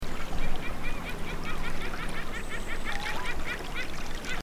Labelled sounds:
Heermann's Gull (Larus heermanni)
- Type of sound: call
- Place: Rocky Point Bird Observatory, Metchosin, Vancouver Island, BC, Canada
- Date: 2012-10-01 09:16
- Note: poor recording Recorded on a Marantz PMD661 recorder using a Sennheiser ME66 microphone